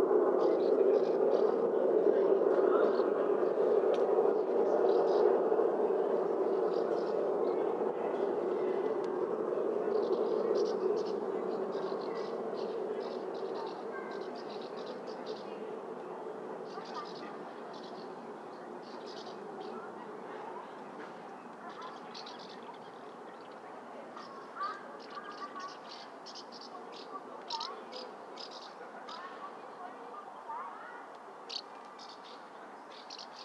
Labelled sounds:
Common House Martin (Delichon urbicum)
- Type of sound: flight call